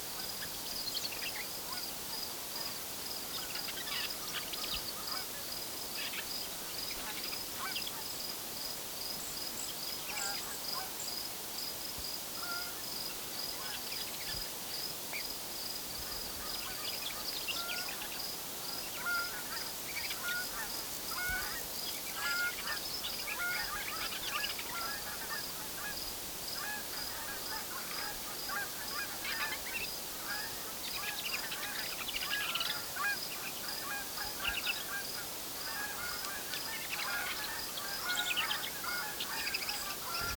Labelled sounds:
House Wren (Troglodytes aedon)
- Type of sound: song
- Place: Cut Bank, Glacier County, Montana, United States
- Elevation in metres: 1100
- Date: 2017-08-25 10:21